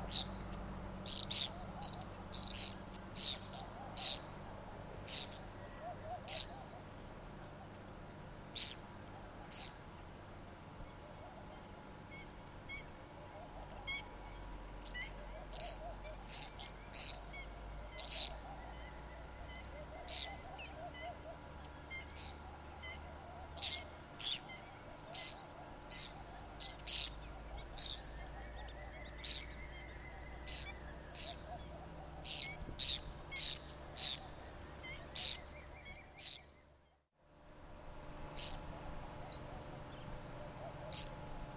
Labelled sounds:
Whiskered Tern (Chlidonias hybrida)